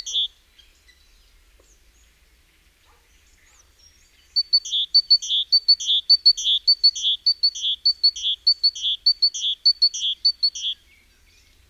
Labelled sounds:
Great Tit (Parus major)
- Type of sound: song